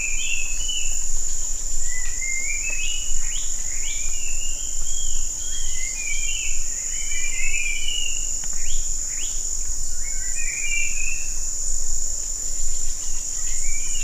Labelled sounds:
Sulawesi Babbler (Pellorneum celebense)